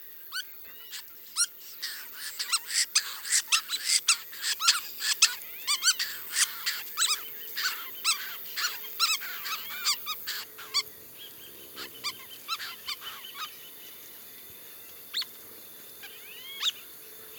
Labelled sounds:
White-fronted Woodpecker (Melanerpes cactorum)
- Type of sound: call, subsong
- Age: adult
- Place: Aquidauana, Mato Grosso do Sul, Brazil
- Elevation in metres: 140
- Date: 2023-11-25 10:00